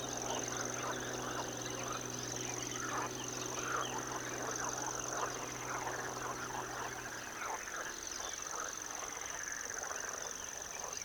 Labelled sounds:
Common Grasshopper Warbler (Locustella naevia)
- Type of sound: song